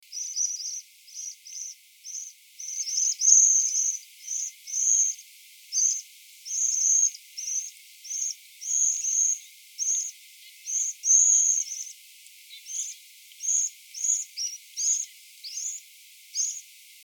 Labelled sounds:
European Rock Pipit (Anthus petrosus)
- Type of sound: begging call
- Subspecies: petrosus
- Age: juvenile
- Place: Penvénan, Cotes-d'Armor, Brittany, France
- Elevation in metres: 0
- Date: 2012-07-25 17:30
- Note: Two dependent juvenile asking for food. Not in flight but on the rocks